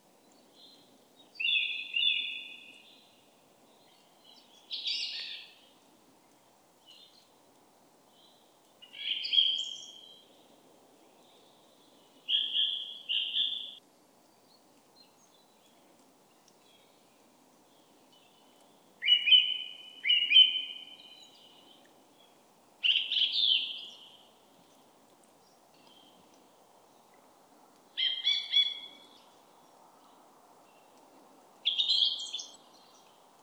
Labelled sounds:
Song Thrush (Turdus philomelos)
- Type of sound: song
- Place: Stöcke, Umeå, Västerbottens län, Sweden
- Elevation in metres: 40
- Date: 2017-05-18 08:30